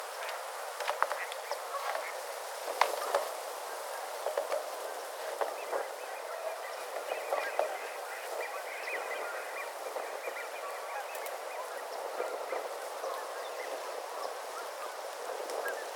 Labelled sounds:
American Wigeon (Mareca americana)
- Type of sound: call, whi-whee-whew
- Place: Great SWamp NWR, Morris County, New Jersey, United States
- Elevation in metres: 70
- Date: 2019-12-03 02:00